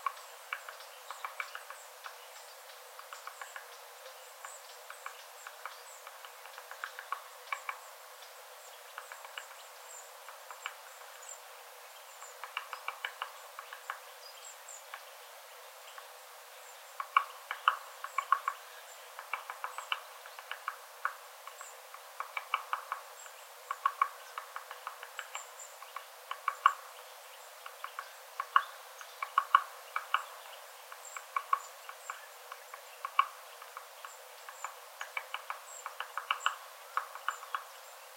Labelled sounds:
Great Spotted Woodpecker (Dendrocopos major)
- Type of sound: drumming